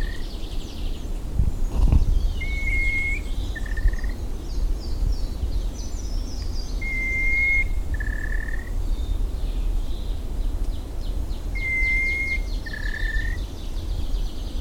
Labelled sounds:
Muisca Antpitta (Grallaria rufula)